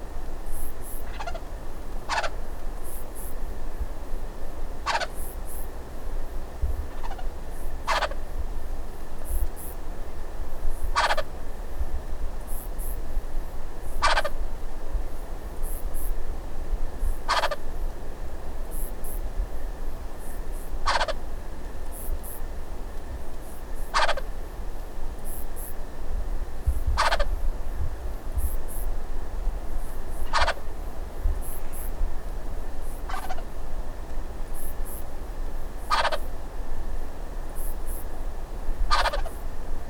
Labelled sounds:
Western Screech Owl (Megascops kennicottii)
- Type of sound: begging call